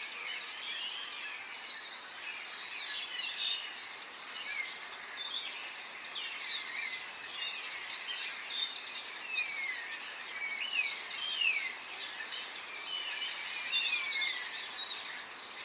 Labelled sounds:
Spotless Starling (Sturnus unicolor)
- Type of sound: song